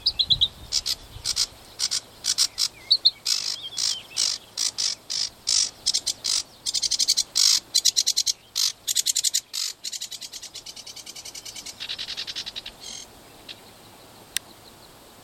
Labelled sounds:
Sedge Warbler (Acrocephalus schoenobaenus)
- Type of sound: song